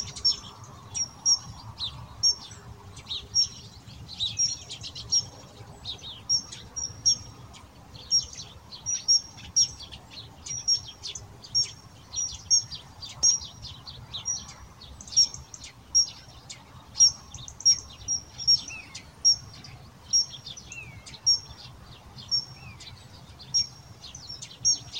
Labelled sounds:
Dunnock (Prunella modularis)